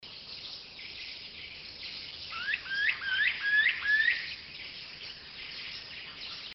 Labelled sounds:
Northern Barred Woodcreeper (Dendrocolaptes sanctithomae)
- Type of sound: song
- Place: Esmeraldas: Canandé Reserve, Ecuador
- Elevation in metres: 340
- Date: 2019-04-06 07:00